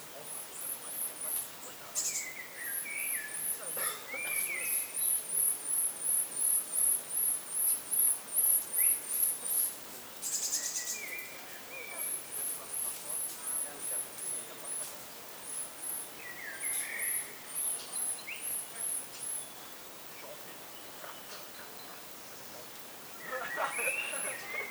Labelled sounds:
Eurasian Blue Tit (Cyanistes caeruleus)
- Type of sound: alarm call, call
- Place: Ville-d'Avray, Hauts-de-Seine, Île-de-France, France
- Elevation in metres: 130
- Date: 2020-04-27 06:00